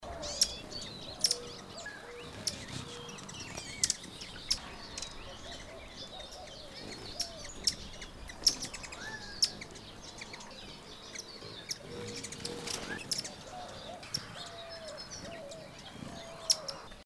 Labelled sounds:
Rivoli's Hummingbird (Eugenes fulgens)
- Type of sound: call
- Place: Portal, Arizona, United States
- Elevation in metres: 1400
- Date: 2009-05-29 18:23